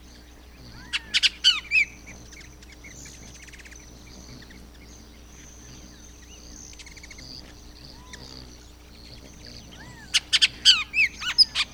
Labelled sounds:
Bullock's Oriole (Icterus bullockii)